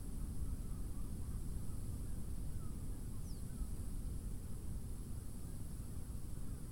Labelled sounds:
Common Reed Bunting (Emberiza schoeniclus)
- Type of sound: call, flight call, nocturnal flight call
- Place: Filey, North Yorkshire, England, United Kingdom
- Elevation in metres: 40
- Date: 2021-03-27 04:20
- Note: Unsure as to whether it's a genuine NFC or perhaps a flushed bird